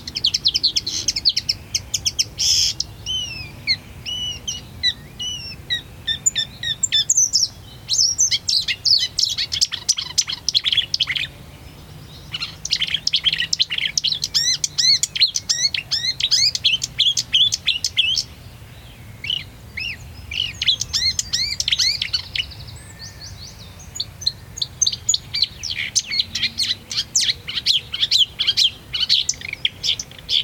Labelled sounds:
Marsh Warbler (Acrocephalus palustris)
- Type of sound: song